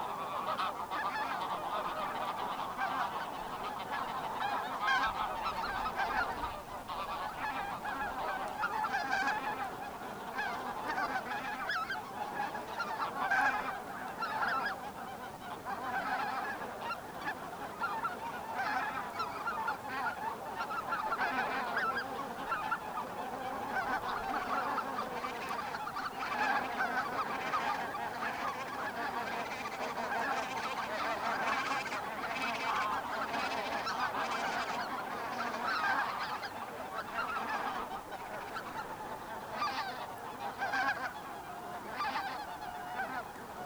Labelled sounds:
Greater White-fronted Goose (Anser albifrons)
- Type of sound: call